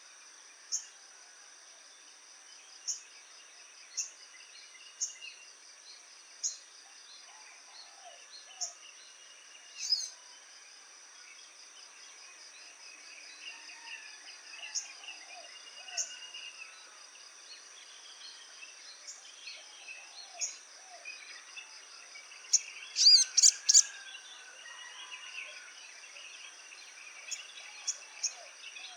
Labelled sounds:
Olive-backed Sunbird (Cinnyris jugularis)
- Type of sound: song